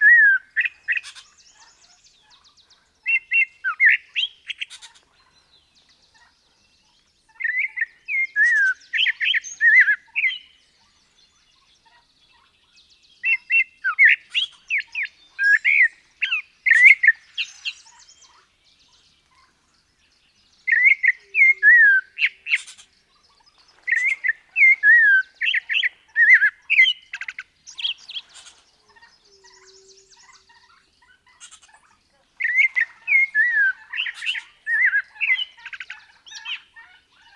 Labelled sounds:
Clay-colored Thrush (Turdus grayi)
- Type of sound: song